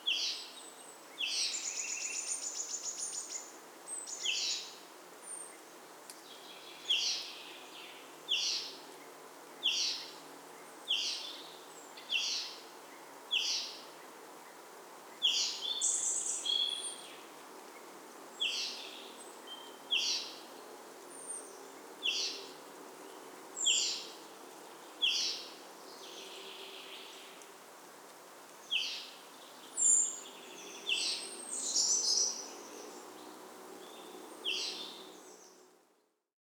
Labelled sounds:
Common Chaffinch (Fringilla coelebs)
- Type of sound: call